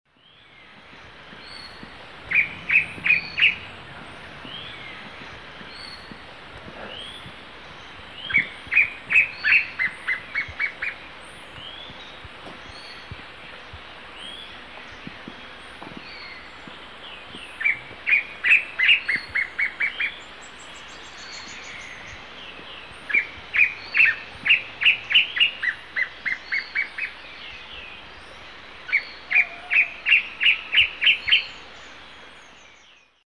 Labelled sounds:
Black Antbird (Cercomacroides serva)
- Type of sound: duet
- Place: Napo: km 11.6 Narupa-Loreto road, Ecuador
- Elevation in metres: 1135
- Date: 1997-01-22
- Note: Moore et al. 2013: Bird Sounds of Ecuador DVD Male first, female faster and lower-pitched